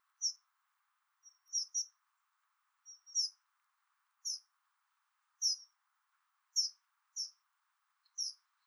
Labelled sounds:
Dunnock (Prunella modularis)
- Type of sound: call
- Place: Landkreis Dahme-Spreewald (near Heidesee), Brandenburg, Germany
- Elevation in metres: 40
- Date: 2022-11-19 07:59